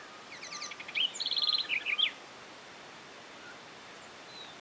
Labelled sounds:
House Wren (Troglodytes aedon)
- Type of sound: song
- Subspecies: musculus
- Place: Porto Estrela, Mato Grosso, Brazil
- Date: 2017-08-05 09:30
- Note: In Brazil Troglodytes musculus